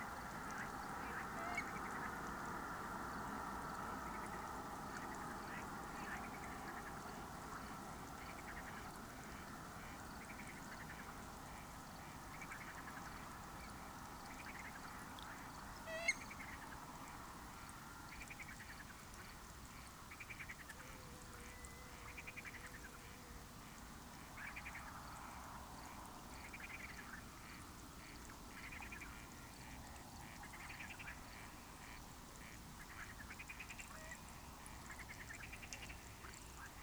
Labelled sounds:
Western Swamphen (Porphyrio porphyrio)
- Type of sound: nocturnal flight call
- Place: Arrondissement de Chalon-sur-Saône (near Marnay), Saône-et-Loire, Bourgogne-Franche-Comté, France
- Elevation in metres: 170
- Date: 2021-07-04 04:30